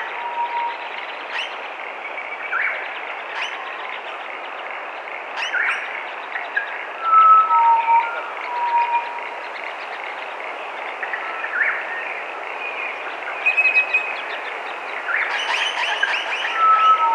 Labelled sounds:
Pied Butcherbird (Cracticus nigrogularis)
- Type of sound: song